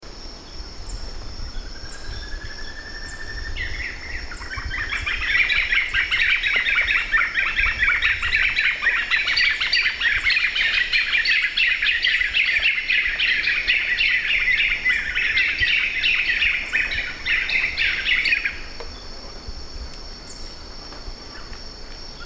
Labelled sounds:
White-fronted Nunbird (Monasa morphoeus)
- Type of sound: song
- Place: Itaituba, Para, Brazil
- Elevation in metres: 150
- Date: 2013-08-15 10:00